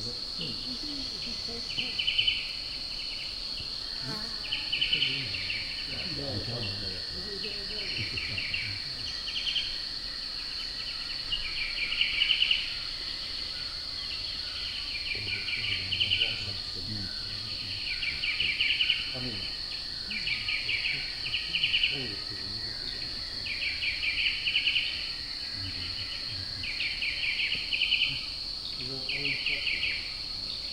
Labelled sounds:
Blyth's Shrike-babbler (Pteruthius aeralatus)
- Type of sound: song